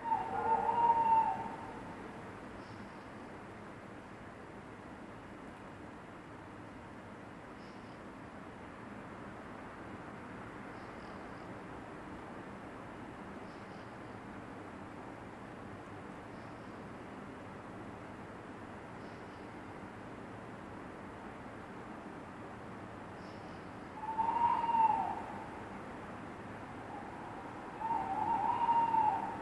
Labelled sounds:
Tawny Owl (Strix aluco)